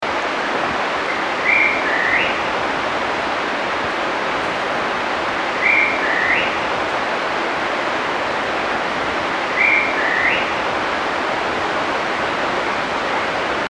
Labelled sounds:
Dusky Nightjar (Antrostomus saturatus)
- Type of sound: call
- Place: Copey, Dota, San José, Costa Rica
- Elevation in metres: 2400
- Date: 2019-07-25 16:00